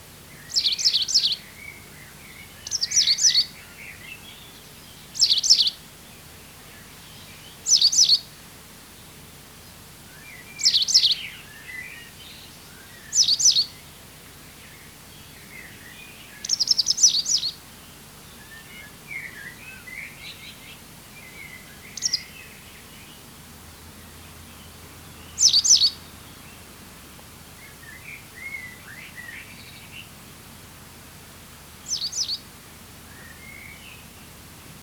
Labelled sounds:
White Wagtail (Motacilla alba)
- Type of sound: song